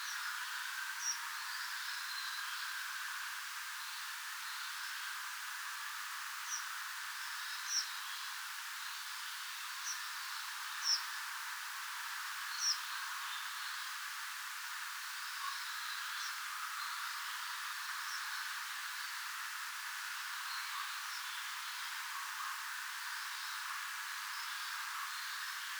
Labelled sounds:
Tree Pipit (Anthus trivialis)